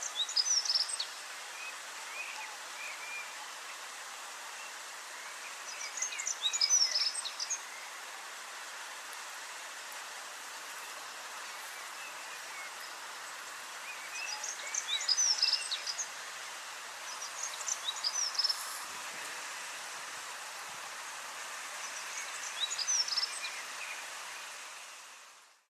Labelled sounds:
Dunnock (Prunella modularis)
- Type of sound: song